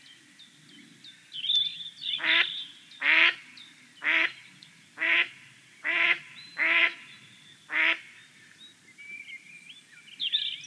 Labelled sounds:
Mallard (Anas platyrhynchos)
- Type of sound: call